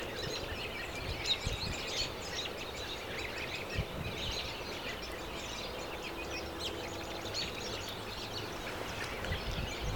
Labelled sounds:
American Robin (Turdus migratorius)
- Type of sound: call, song
- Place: Falmouth, Barnstable, Massachusetts, United States
- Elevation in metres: 0
- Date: 2013-12-29 09:30
- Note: Not Modified. Hundreds of American Robins singing from nearby trees and bushes at the edge of Sider's Pond in Falmouth, MA